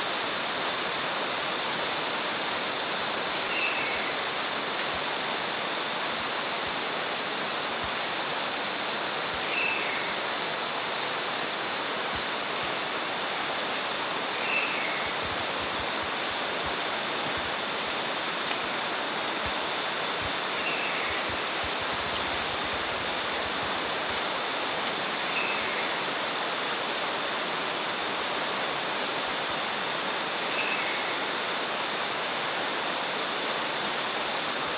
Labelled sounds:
Yellow-bellied Tanager (Ixothraupis xanthogastra)
- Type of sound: call
- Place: Upper escalera, Bolivar, Venezuela
- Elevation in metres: 1000
- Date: 2002-08-01 06:30
- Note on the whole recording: ID certainty 100%. (Archiv. tape 157 side A track 19 seq. A)